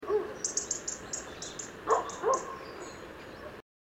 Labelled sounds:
European Robin (Erithacus rubecula)
- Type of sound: alarm call
- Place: Creys-Mépieu, Isère, Auvergne-Rhône-Alpes, France
- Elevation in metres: 240
- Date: 2018-10-06 09:00